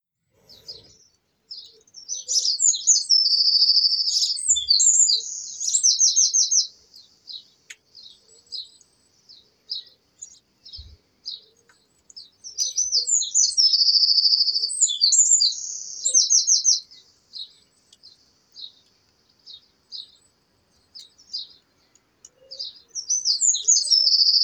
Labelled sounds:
Eurasian Wren (Troglodytes troglodytes)
- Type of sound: song
- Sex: male
- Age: adult
- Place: Bell Green, Coventry, West Midlands, England, United Kingdom
- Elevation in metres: 90
- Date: 2020-05-17 05:35